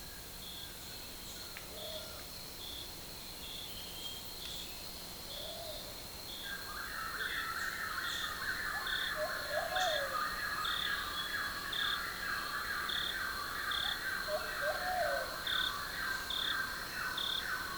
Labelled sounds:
Chestnut Wood Quail (Odontophorus hyperythrus)
- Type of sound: song
- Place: Parque Regional Barbas-Bremen, Filandia, Quindio. Sector Barbas, Colombia
- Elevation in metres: 1800
- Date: 2009-06-19 06:30
- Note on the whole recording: Ref: PNR Barbas 004B 0620. Continuación de XC129980. Bosque montano bajo. Vocalización Natural. Grabaciones realizadas junto con Pedro Jose Cardona Camacho